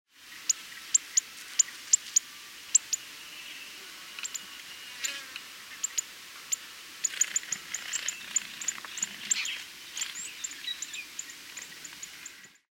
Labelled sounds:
Purple Grenadier (Granatina ianthinogaster)
- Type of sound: call
- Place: Awash National Park, Ethiopia
- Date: 2015-12-05 12:00